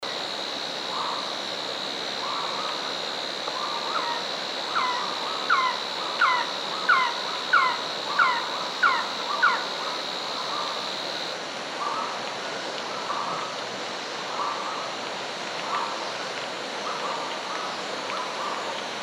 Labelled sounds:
Red-headed Trogon (Harpactes erythrocephalus)
- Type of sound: song
- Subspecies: annamensis
- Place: east of Ho Tuyen Lam Lake, Dalat Plateau, Lam Ha District, Lâm Đồng, Vietnam
- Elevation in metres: 1500
- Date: 2014-03-04 09:23